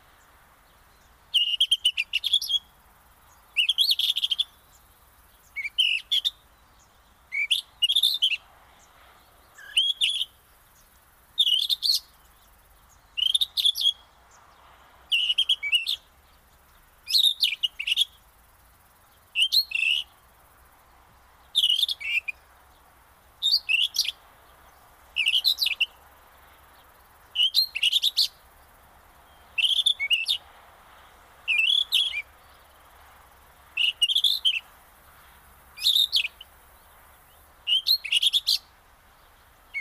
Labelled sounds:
Rufous-tailed Scrub Robin (Cercotrichas galactotes)
- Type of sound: song